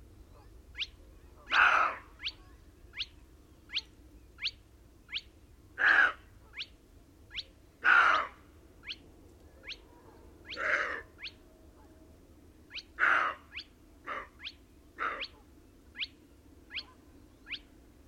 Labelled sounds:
Spotted Crake (Porzana porzana)
- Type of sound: song